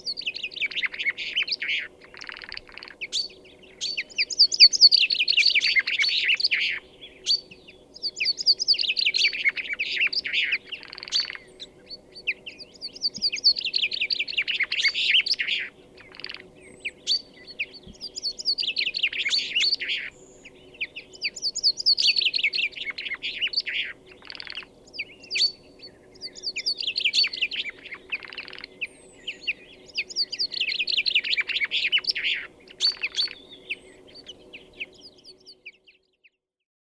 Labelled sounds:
Common Chaffinch (Fringilla coelebs)
- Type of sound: song